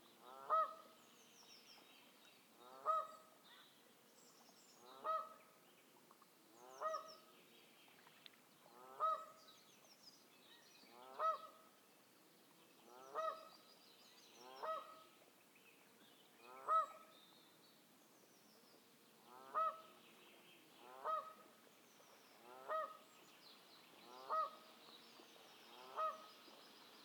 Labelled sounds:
Canada Goose (Branta canadensis)
- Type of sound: call
- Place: Västra Ängsö, Västmanlands län, Sweden
- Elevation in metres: 10
- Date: 2016-06-05 06:03
- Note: Calls from a single bird on the water